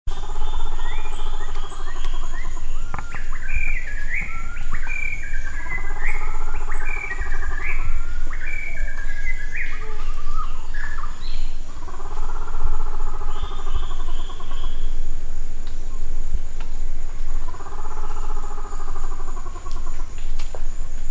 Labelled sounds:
Germain's Peacock-Pheasant (Polyplectron germaini)
- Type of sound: call
- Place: Seima Biodiversity Conservation Area - trails behind HQ, Cambodia
- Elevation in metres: 120
- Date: 2012-03-17 18:15
- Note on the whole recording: Natural calls - two birds calling just at dusk (same birds on XC97880). In bamboo-dominated degraded forest